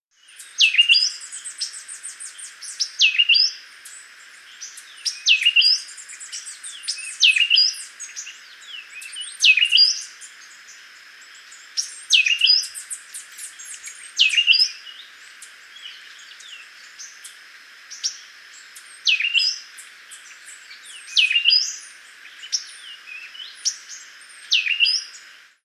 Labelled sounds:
Grey-breasted Wood Wren (Henicorhina leucophrys)